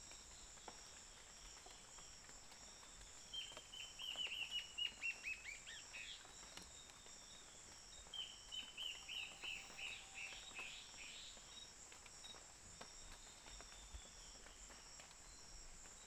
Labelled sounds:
Peruvian Warbling Antbird (Hypocnemis peruviana)
- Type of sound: song